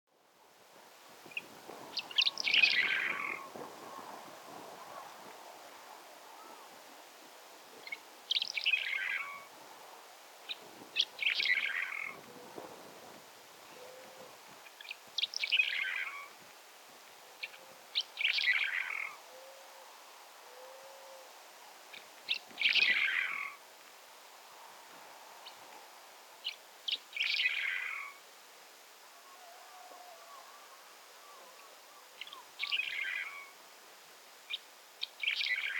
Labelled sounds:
Red-breasted Swallow (Cecropis semirufa)
- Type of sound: song
- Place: Waterlands Farm, Westminster, Mantsopa Local Municipality, Mangaung Metropolitan Municipality, Free State, South Africa
- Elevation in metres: 1600
- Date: 1991-09-22 09:05